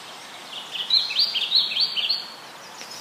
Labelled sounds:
Kentucky Warbler (Geothlypis formosa)
- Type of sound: alternate song, song
- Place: Lyons Woods Forest Preserve, Lake County, Illinois, United States
- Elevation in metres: 200
- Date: 2016-05-28 08:50
- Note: Alternate song. Was somewhat shocked when this bird popped out and sang. Rare for the county and the first time I've heard a KEWA with this song variant